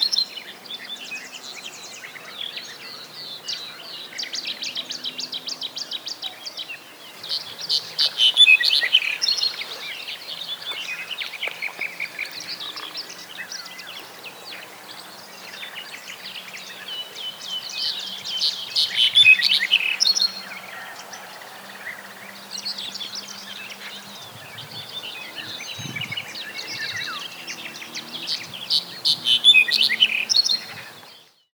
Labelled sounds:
Black-headed Bunting (Emberiza melanocephala)
- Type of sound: song